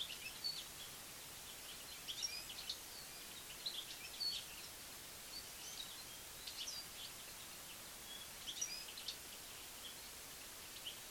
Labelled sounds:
European Goldfinch (Carduelis carduelis)